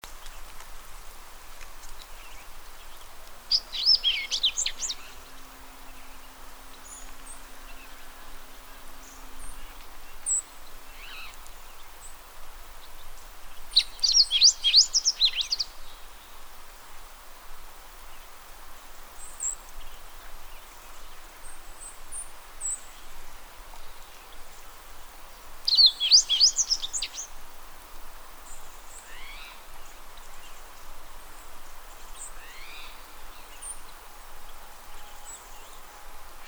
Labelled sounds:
Sooty Fox Sparrow (Passerella unalaschcensis)
- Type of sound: call, song
- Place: Rocky Point Bird Observatory, Metchosin, Vancouver Island, BC, Canada
- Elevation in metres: 5
- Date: 2012-09-24 10:03